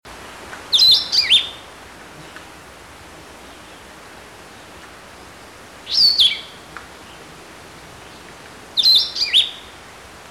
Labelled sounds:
Blue-headed Vireo (Vireo solitarius)
- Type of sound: song
- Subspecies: solitarius
- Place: Nesowadnehunk Campground, Baxter State Park. ME, United States
- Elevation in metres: 432
- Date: 2006-07-09